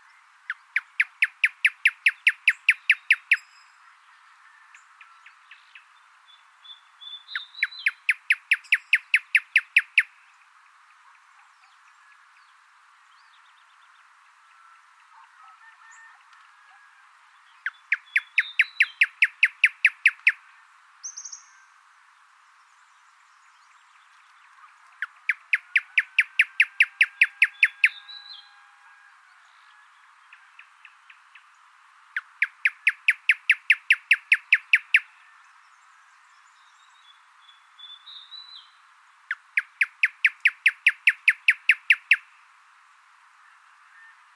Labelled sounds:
Elegant Crescentchest (Melanopareia elegans)
- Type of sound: song